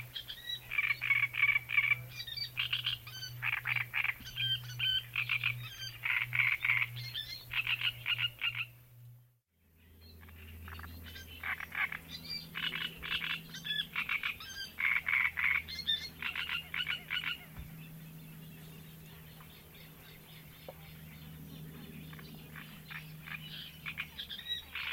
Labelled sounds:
Great Reed Warbler (Acrocephalus arundinaceus)
- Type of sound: song